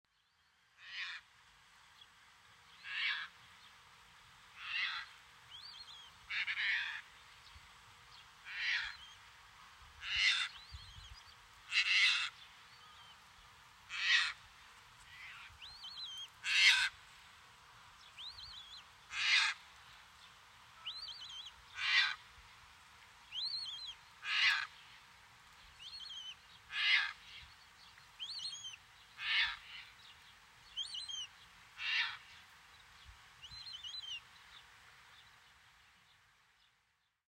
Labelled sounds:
Caspian Tern (Hydroprogne caspia)
- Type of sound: flight call
- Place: Mirador de Patrau, Delta de l'Ebre, Catalunya, Spain
- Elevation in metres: 0
- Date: 2023-08-29 20:00